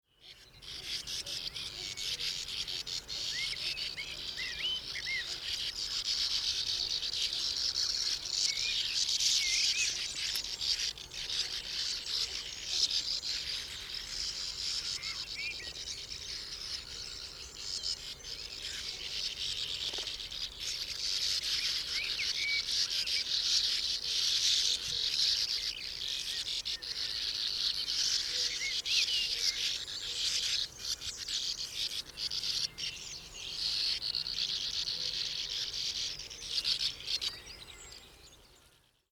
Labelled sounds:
Sand Martin (Riparia riparia)
- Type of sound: call
- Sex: female, male
- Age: adult
- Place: Embalse da Fervenza, Brandomil, Zas, Galicia, Spain
- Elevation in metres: 280
- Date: 2023-04-15 12:00
- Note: Calls from birds perched on colony entrance holes